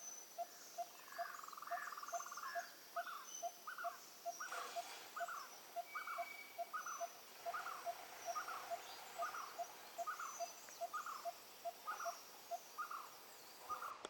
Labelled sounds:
White-cheeked Barbet (Psilopogon viridis)
- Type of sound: call
- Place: Yevakapadi, Kodagu, Karnataka, India
- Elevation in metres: 1100
- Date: 2019-12-27 08:33